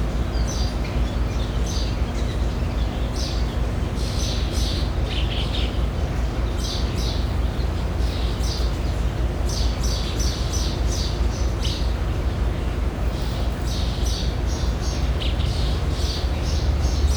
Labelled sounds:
Palmchat (Dulus dominicus)
- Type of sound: call